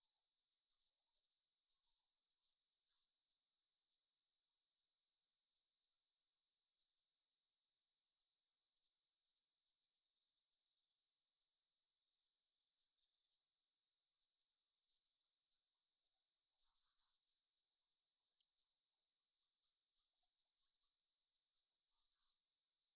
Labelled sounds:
Goldcrest (Regulus regulus)
- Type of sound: call